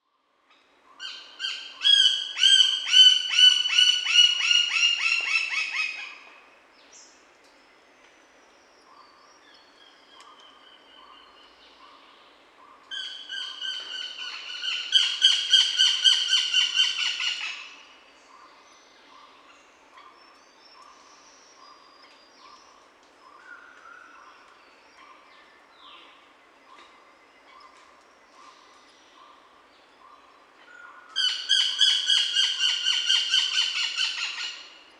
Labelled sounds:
Bay Woodpecker (Blythipicus pyrrhotis)
- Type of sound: song
- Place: Doi Pha Hom Pok National Park (Doi Lang East), Thailand
- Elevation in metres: 1800
- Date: 2016-03-05 08:30